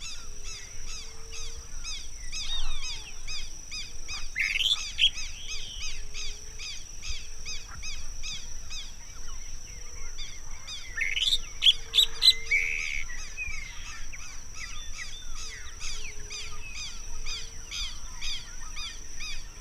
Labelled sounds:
Chalk-browed Mockingbird (Mimus saturninus)
- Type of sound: song